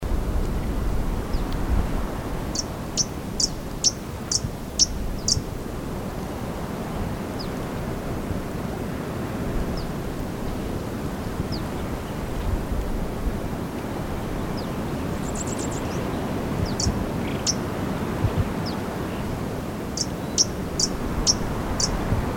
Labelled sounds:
Sparkling Violetear (Colibri coruscans)
- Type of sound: song
- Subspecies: coruscans
- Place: Chuquisaca: Virquipampa Campamento, 14.2 km SE Padilla, 2770 m, Bolivia
- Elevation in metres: 2770
- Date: 2023-01-16 13:32